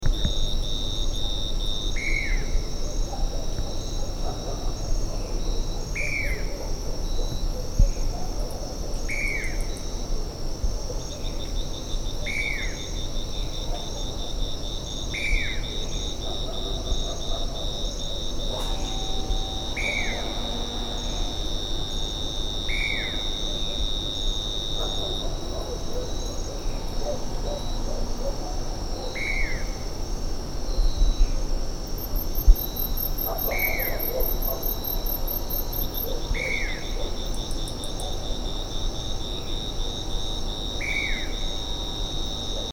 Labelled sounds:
Blackish Nightjar (Nyctipolus nigrescens)
- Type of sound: song
- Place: Alta Floresta, MT, Brazil
- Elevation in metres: 290
- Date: 2006-07-12 03:10